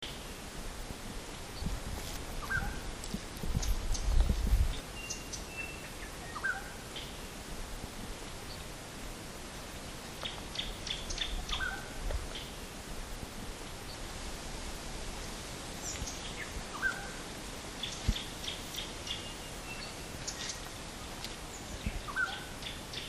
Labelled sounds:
Black-headed Oriole (Oriolus larvatus)
- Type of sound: song
- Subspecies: rolleti
- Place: Sultan Hamud, Kenya
- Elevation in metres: 1300
- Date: 2011-01-25 00:00